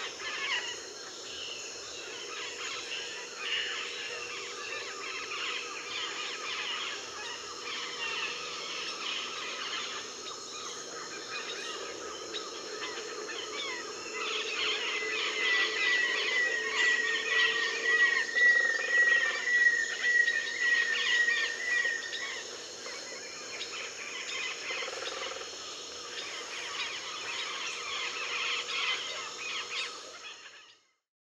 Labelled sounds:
Sapphire-rumped Parrotlet (Touit purpuratus)
- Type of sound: call flight
- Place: Colakreek, Para, Suriname
- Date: 2014-03-22 07:30